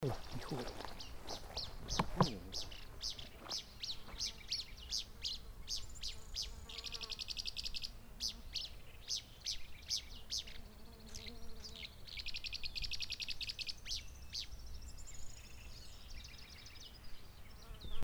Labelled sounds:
Pale-breasted Spinetail (Synallaxis albescens)
- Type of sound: song
- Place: Reserva Pedro Luro, Toay, La Pampa, Argentina
- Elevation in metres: 70
- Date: 2011-11-13